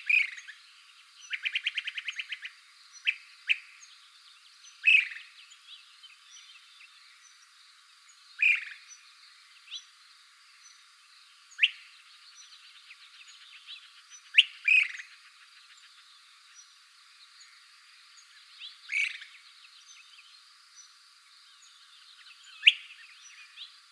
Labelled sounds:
Brown-crested Flycatcher (Myiarchus tyrannulus)
- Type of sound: call